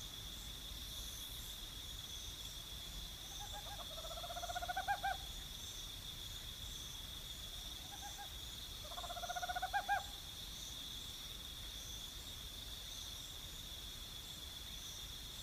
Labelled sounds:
Tropical Screech Owl (Megascops choliba)